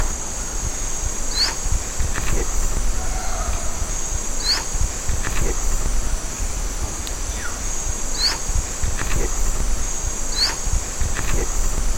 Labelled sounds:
Blue-crowned Manakin (Lepidothrix coronata)
- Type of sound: call
- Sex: male
- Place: Iranduba, AM, Brazil
- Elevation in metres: 20
- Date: 2014-03-13 09:30